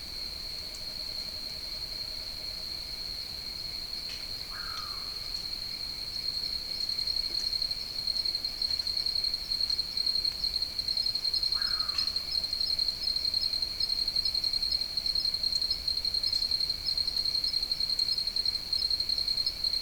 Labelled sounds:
Ocellated Poorwill (Nyctiphrynus ocellatus)
- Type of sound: song